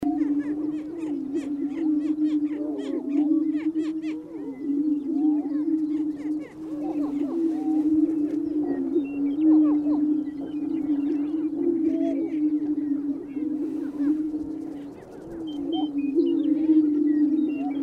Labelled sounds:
Greater Prairie Chicken (Tympanuchus cupido)
- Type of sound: call, song
- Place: Bledsoe Ranch (PRIVATE), Wray, Yuma County, Colorado, United States
- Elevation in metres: 1100
- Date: 2009-04-15 05:30
- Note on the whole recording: Natural lekking sounds from a group of about 40+ males (same as in XC216648) in newly sprouting crop field in sandhill prairie. Still dark predawn light conditions. Lots of aggressive interactions among the males with chases